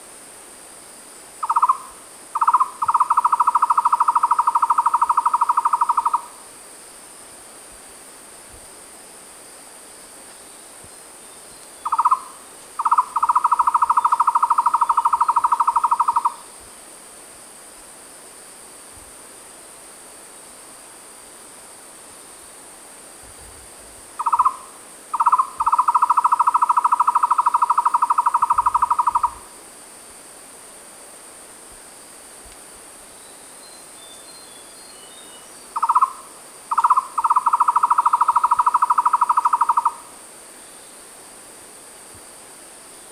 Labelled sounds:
Flame-fronted Barbet (Psilopogon armillaris)
- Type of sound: song